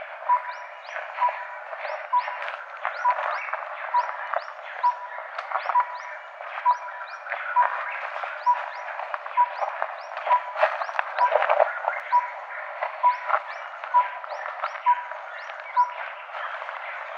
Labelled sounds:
Red-rumped Tinkerbird (Pogoniulus atroflavus)
- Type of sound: call, song
- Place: Ajebandele, Ijebu East, Ogun State, Nigeria
- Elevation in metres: 80
- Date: 2018-02-01 11:00